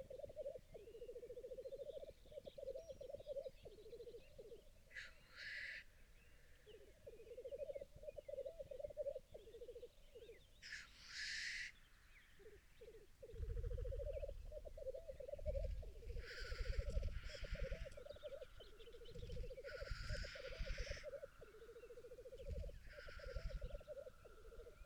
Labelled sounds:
Black Grouse (Lyrurus tetrix)